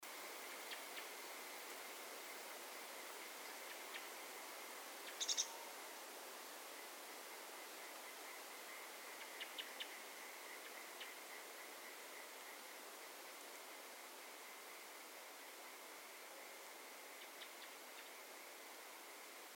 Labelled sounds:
Yemen Thrush (Turdus menachensis)
- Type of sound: call
- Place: Tanomah, Aseer Province, Saudi Arabia
- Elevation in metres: 2300
- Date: 2014-01-24 18:00
- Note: Bird going to roost at dusk